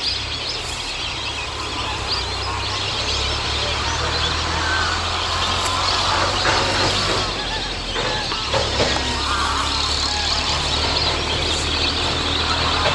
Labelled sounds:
Greylag Goose (Anser anser)
- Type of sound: call